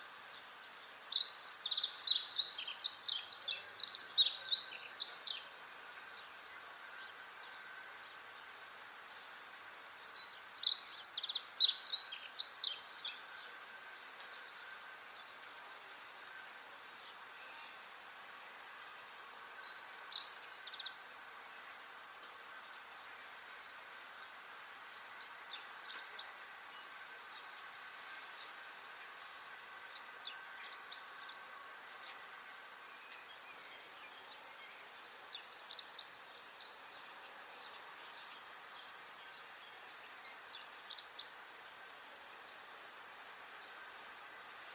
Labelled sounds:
Dunnock (Prunella modularis)
- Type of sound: song
- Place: Brederolaan, Eindhoven, Noord-Brabant, Netherlands
- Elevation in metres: 20
- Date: 2022-04-14 18:19